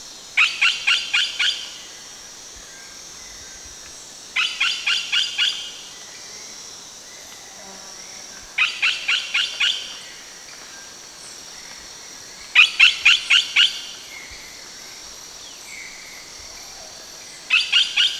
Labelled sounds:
Dusky Parrot (Pionus fuscus)
- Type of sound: call